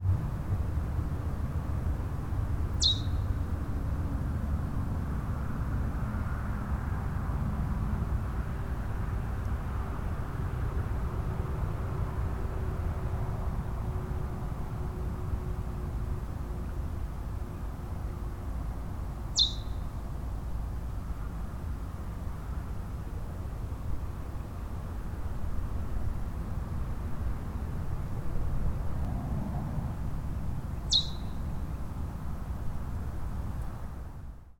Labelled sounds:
Cetti's Warbler (Cettia cetti)
- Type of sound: aberrant, song
- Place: Leidschendam, Leidschendam-Voorburg, Zuid-Holland, Netherlands
- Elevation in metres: 0
- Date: 2021-05-15 02:54
- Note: Strongly reduced version of the song, consisting only of the very first note. Later on, after about 20 short phrases, it would alternate between this and complete phrases (XC650963)